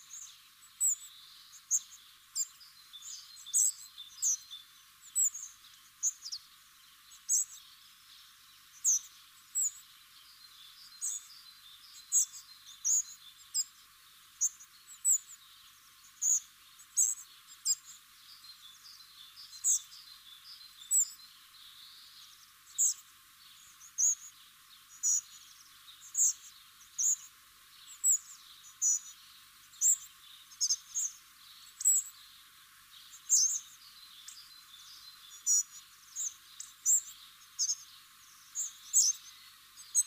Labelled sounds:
Spotted Flycatcher (Muscicapa striata)
- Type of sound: Song